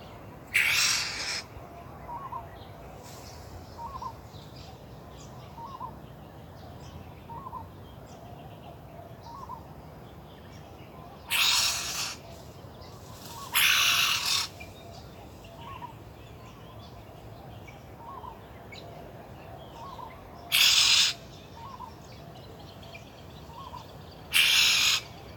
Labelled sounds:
Great Bowerbird (Chlamydera nuchalis)
- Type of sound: call
- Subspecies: nuchalis
- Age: adult
- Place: Charles Darwin University, Darwin Municipality, Northern Territory, Australia
- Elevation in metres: 10
- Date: 2021-06-28 07:51
- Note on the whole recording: vocalisations made while foraging